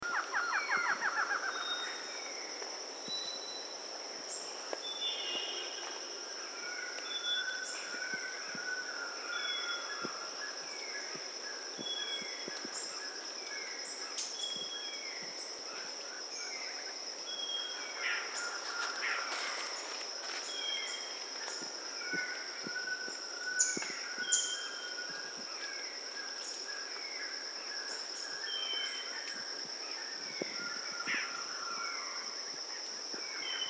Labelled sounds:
Southern Nightingale-Wren (Microcerculus marginatus)
- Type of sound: song
- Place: Ridge about 40-50km from Atalaya by road., Peru
- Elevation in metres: 1100
- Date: 2013-09-26 08:44
- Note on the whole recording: Well...at least got the beginning plus 1:15min :) 95% certain since Wing-banded Wren is reported here, too (?). High-pass <300Hz, volume up